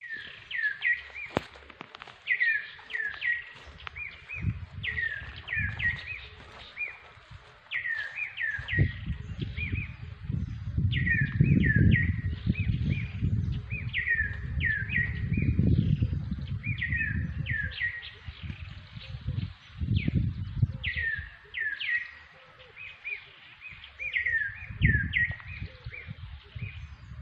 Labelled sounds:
African Emerald Cuckoo (Chrysococcyx cupreus)
- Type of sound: song
- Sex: male
- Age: adult
- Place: Mandegee farm, oloitoktok, Kenya
- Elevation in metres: 1500
- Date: 2021-12-19 8:51
- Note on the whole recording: a male giving the "prettie judy song"